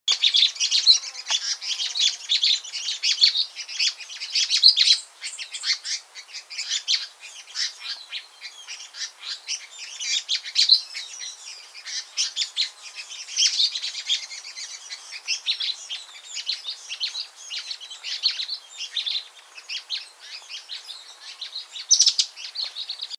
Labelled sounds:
Mascarene Paradise Flycatcher (Terpsiphone bourbonnensis)
- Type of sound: call
- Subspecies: bourbonnensis
- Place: La Roche Ecrite Nature Reserve, Réunion, France
- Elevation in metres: 1500
- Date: 2012-11-23